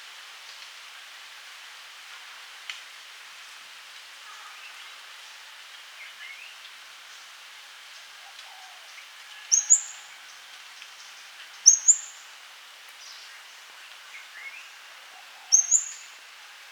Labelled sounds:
Scarlet-backed Flowerpecker (Dicaeum cruentatum)